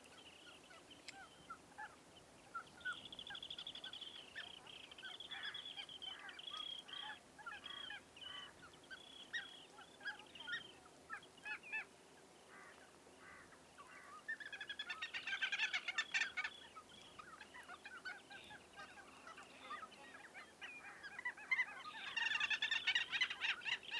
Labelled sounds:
Crab-plover (Dromas ardeola)
- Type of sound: call